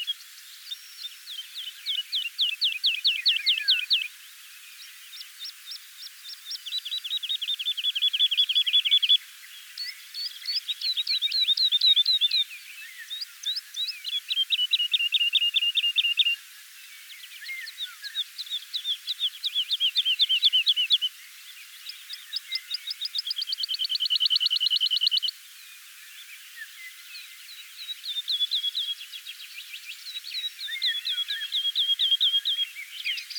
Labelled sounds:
Woodlark (Lullula arborea)
- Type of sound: song